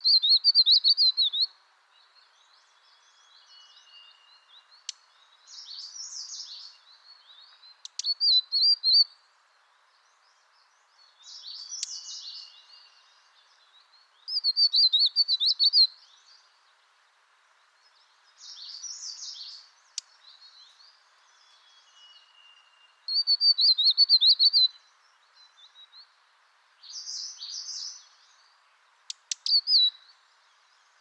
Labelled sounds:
Verditer Flycatcher (Eumyias thalassinus)
- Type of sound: song
- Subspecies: thalassinus
- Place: Hongbaoxiang, near Panzhihua, Sichuan, China
- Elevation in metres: 2350
- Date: 2001-05-29 11:00